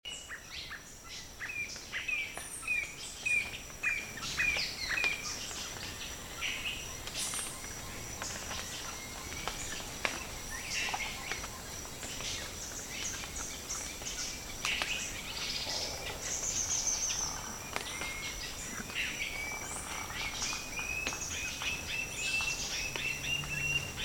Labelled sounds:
Yellow-throated Antwren (Myrmotherula ambigua)